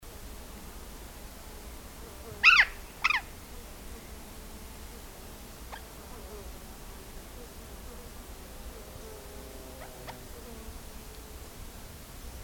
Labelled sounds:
Burrowing Parrot (Cyanoliseus patagonus)
- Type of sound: call
- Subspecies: andinus
- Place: Tucumán: Talapazo road, Argentina
- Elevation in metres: 1835
- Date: 2019-11-05 09:10
- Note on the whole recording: 2 pairs perched, then taking off as they saw us